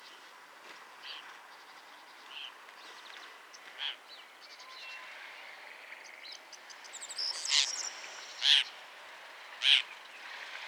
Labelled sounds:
Eurasian Hoopoe (Upupa epops)
- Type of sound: alarm call, flight call, hoarse call
- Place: Rogliano, Haute-Corse, Corse, France
- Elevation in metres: 0
- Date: 2019-04-13 07:00